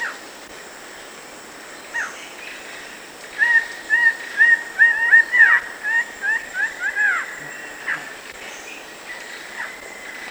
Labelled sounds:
Mouse-colored Antshrike (Thamnophilus murinus)